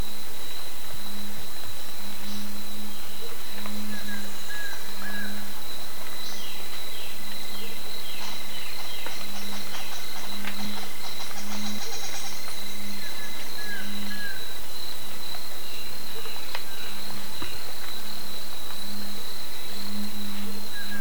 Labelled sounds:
Collared Trogon (Trogon collaris)
- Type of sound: song
- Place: Parque Regional Barbas-Bremen, Filandia, Quindio. Sector Bremen-La Popa, Colombia
- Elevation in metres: 1900
- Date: 2008-02-08 06:15
- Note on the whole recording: OHM23B 2029